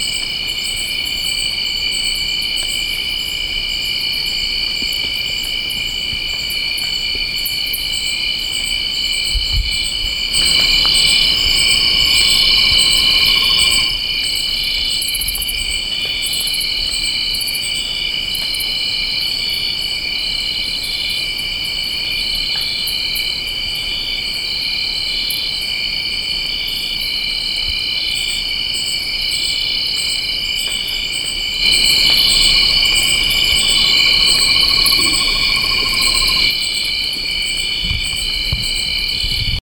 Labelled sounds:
Buff-fronted Owl (Aegolius harrisii)
- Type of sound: song